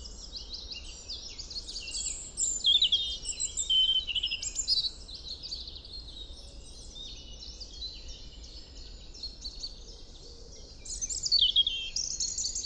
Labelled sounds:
European Robin (Erithacus rubecula)
- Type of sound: song